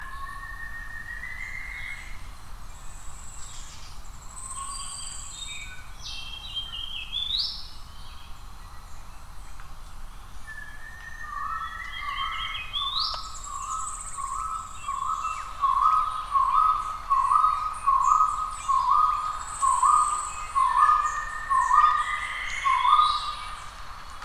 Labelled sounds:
Spotted Wood Quail (Odontophorus guttatus)
- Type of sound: song
- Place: Valle Nacional road, Oaxaca, Mexico
- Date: 2003-04-16 08:00
- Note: ID certainty 100%. (Archiv. tape 168 side A track 13 seq. A)